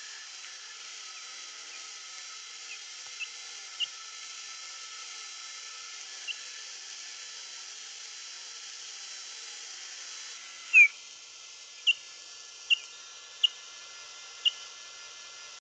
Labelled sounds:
White-tailed Kite (Elanus leucurus)
- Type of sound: call